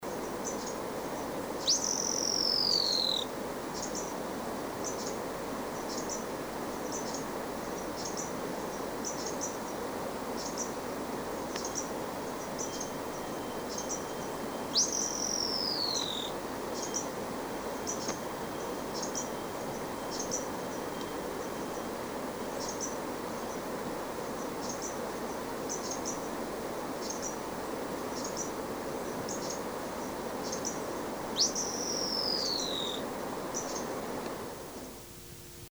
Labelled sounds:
Golden-browed Chat-Tyrant (Silvicultrix pulchella)
- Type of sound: song
- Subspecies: pulchella
- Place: Peru Cusco: 'Inca Trail' between Wynnawaynu and Machu Picchu, Peru
- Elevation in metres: 2600
- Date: 1983-07-07